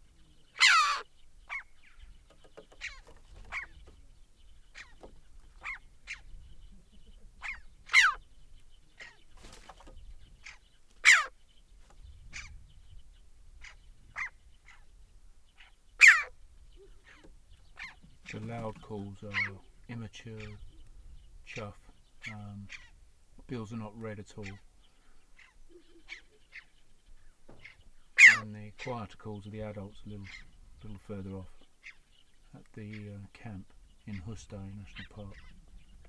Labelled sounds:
Red-billed Chough (Pyrrhocorax pyrrhocorax)
- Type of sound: call